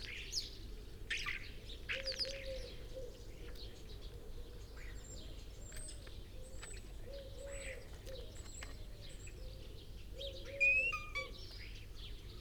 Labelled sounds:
Common Starling (Sturnus vulgaris)